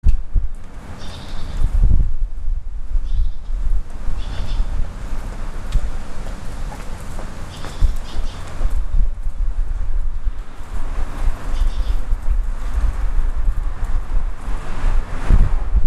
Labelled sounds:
Great Tit (Parus major)
- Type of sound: call
- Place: sevilla, andalucía, Spain
- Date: 2014-01-20